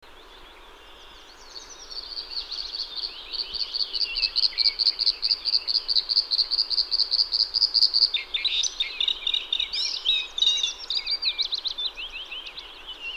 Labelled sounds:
Bluethroat (Luscinia svecica)
- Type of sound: song
- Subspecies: svecica
- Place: Tana, Finnmark, Norway
- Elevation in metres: 300
- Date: 2004-06-18